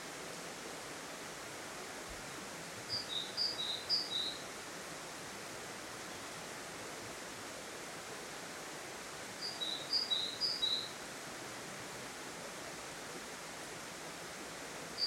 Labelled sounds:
Great Tit (Parus major)
- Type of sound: song